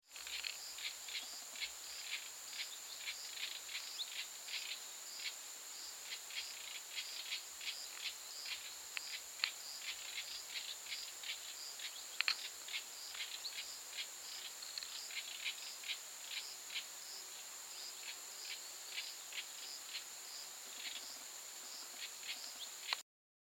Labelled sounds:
House Wren (Troglodytes aedon)
- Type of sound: song
- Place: Belo Oriente, Minas Gerais, Brazil
- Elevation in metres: 260
- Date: 2014-03-27 15:00